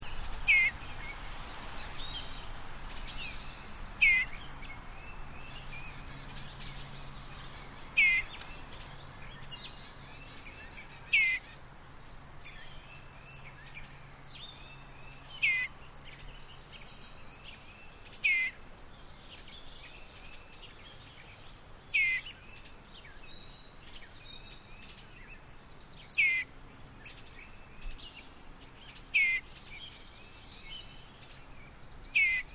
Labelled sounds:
Eastern Bluebird (Sialia sialis)
- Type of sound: call
- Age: juvenile
- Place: Trail Wood Sanctuary, Hampton, Windham County, Connecticut, United States
- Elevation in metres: 160
- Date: 2014-05-25 17:30
- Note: Fledgling 1m distant, 2m from ground in pine. Female, male and three fledglings in small meadow, in continuous vocal contact with each other. Rain shower recently ended and bird and insect activity increased